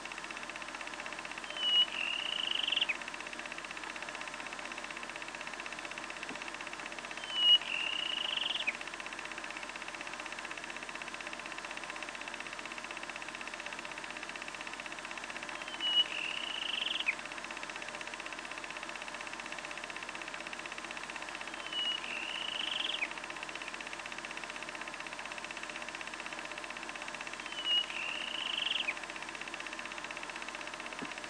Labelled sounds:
African Rock Pipit (Anthus crenatus)
- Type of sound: song